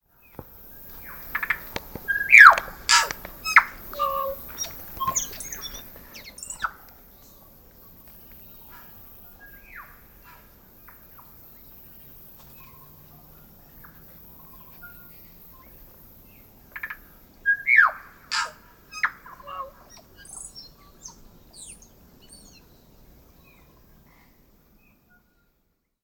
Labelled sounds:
Tui (Prosthemadera novaeseelandiae)
- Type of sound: song
- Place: Wellington, Wellington City, Wellington, New Zealand
- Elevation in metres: 150
- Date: 2015-02-22 10:00